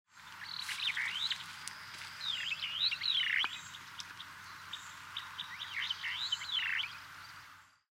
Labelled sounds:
Shelley's Starling (Lamprotornis shelleyi)
- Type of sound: call
- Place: West of Negele, Ethiopia
- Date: 2015-12-13 18:00